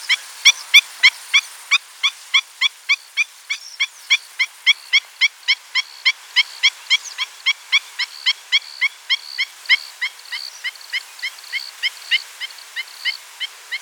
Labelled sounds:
Black-winged Stilt (Himantopus himantopus)
- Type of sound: alarm call
- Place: Diaccia Botrona marsh, Castiglione della Pescaia, Italy
- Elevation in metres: 0
- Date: 2010-06-21 19:00
- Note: two pairs are flying near the nest site